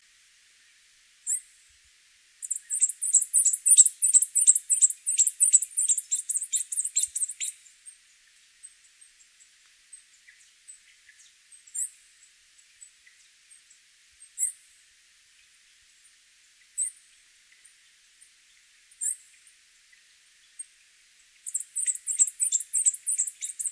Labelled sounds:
Lacrimose Mountain Tanager (Anisognathus lacrymosus)
- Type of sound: call, song
- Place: Carpish Tunnel, Huánuco, Peru
- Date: 2008-07-31 10:40
- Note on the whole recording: ID certainty 100%. (Archiv. tape 534 side A track 137 seq. A)